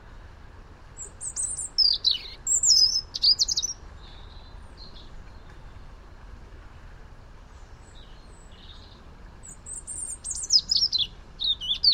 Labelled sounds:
European Robin (Erithacus rubecula)
- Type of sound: song
- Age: juvenile
- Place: Jardin de monet, Giverny, Eure, Normandie, France
- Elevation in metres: 10
- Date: 2016-10-02 09:00